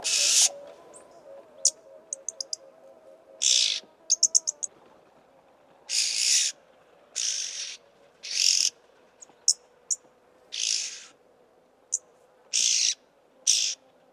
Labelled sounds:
Red-billed Oxpecker (Buphagus erythrorynchus)
- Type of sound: call
- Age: juvenile
- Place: Makana Local Municipality (near Fort Brown), Western District, Eastern Cape, South Africa
- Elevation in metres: 260
- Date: 2021-05-04 11:00
- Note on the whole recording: Young oxpecker seen calling the churring call and the short staccato calls from an Acacia tree on the edge of a dam near some giraffe. It seemed to be on its own or lost from its flock